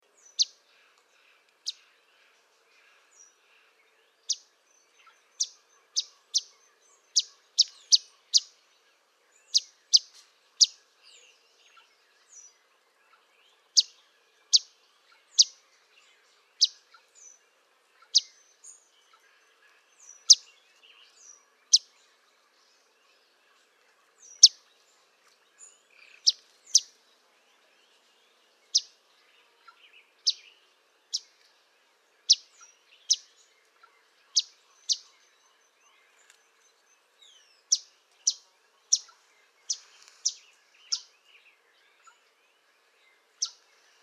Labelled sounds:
American Yellow Warbler (Setophaga aestiva)
- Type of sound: call
- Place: Tecuitata (pueblo), Nayarit, Mexico
- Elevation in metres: 500
- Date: 2019-04-28 07:51
- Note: migrant or wintering bird foraging in the crown of a 10m shade tree in a coffee plantation